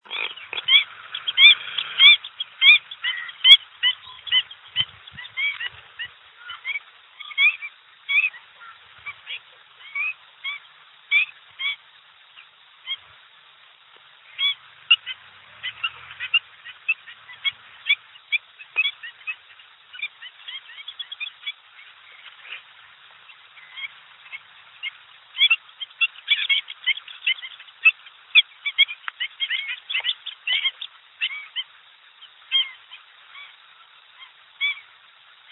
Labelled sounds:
Black-winged Stilt (Himantopus himantopus)
- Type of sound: flight call
- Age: juvenile
- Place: Dhado-Carambolim, North Goa, Goa, India
- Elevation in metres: 0
- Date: 2014-11-02 04:30
- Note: Two Juveniles were fighting & chasing each other